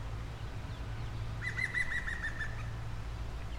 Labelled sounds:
European Green Woodpecker (Picus viridis)
- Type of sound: call
- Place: Villa Borghese, Italy
- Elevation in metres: 50
- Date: 2021-07-01 08:30